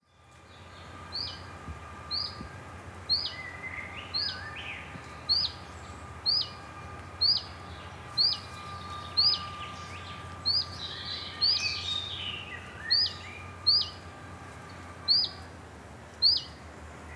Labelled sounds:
Common Chiffchaff (Phylloscopus collybita)
- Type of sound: call, sweeoo call
- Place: Naturpark Stromberg-Heuchelberg, Baden-Württemberg, Germany
- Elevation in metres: 400
- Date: 2017-05-15 14:34
- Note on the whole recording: Sweeoo call. High-pass filter 75 Hz 48 dB. Common Chiffchaff (Phylloscopus collybita) sweeoo calls 2017